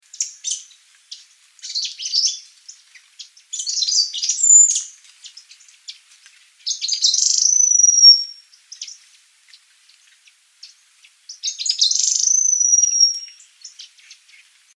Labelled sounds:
Broad-billed Warbler (Tickellia hodgsoni)
- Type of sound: song
- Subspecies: tonkinensis
- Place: Mount Fansipan, Sa Pa, Vietnam
- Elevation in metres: 3100
- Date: 2010-03-27